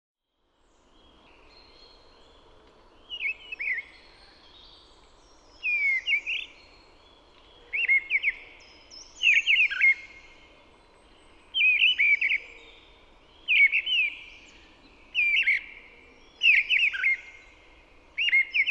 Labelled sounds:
Mistle Thrush (Turdus viscivorus)
- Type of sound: song
- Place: Bierbeek, Vlaams-Brabant, Vlaanderen, Belgium
- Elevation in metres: 110
- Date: 2021-02-04 09:00